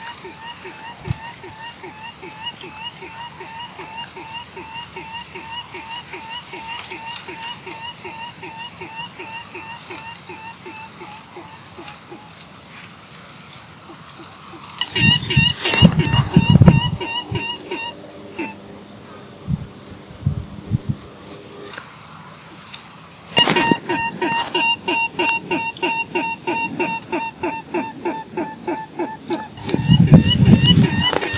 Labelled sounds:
Red-chested Flufftail (Sarothrura rufa)
- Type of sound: call